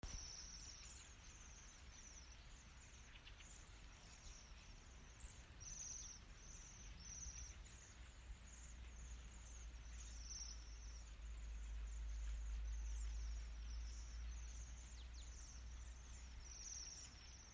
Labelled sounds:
Bohemian Waxwing (Bombycilla garrulus)
- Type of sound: call
- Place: Uppsala, Uppsala län, Sweden
- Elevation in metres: 20
- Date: 2019-11-23 09:45
- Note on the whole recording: 30 birds